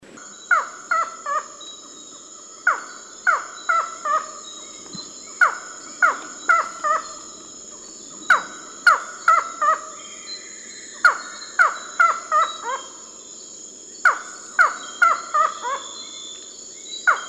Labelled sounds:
Cryptic Forest Falcon (Micrastur mintoni)
- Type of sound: complex song
- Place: Caxiuanã Scientific Station, Brazil
- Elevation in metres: 30
- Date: 2005-11-08 05:36
- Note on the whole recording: terra firme forest - missed first 5-10 secs